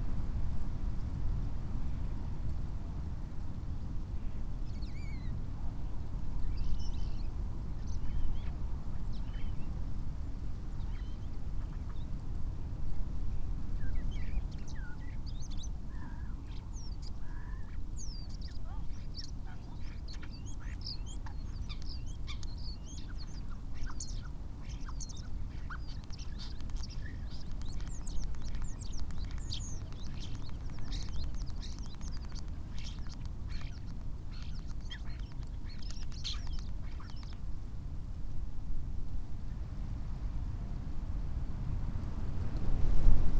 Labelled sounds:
Common Starling (Sturnus vulgaris)